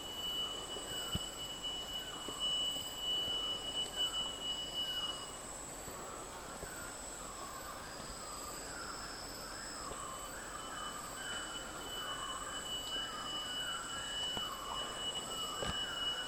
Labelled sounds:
Blue Jewel-babbler (Ptilorrhoa caerulescens)
- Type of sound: song